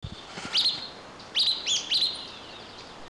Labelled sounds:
White-browed Chat-Tyrant (Ochthoeca leucophrys)
- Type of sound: song
- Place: Willcarpay - near Cusco City, Peru
- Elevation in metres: 3380
- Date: 2008-03-07 09:30